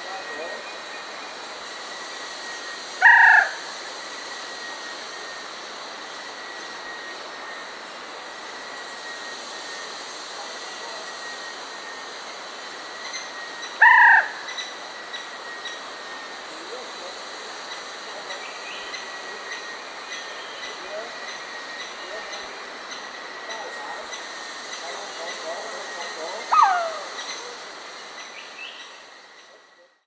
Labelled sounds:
Malayan Banded Pitta (Hydrornis irena)